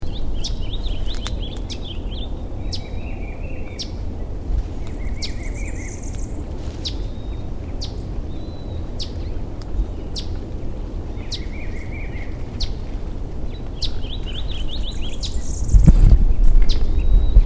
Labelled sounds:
Brasiltanagar (Ramphocelus bresilius)
- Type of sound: call
- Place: São José dos Campos, São Paulo, Brazil
- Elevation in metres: 550
- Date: 2009-04-09 07:00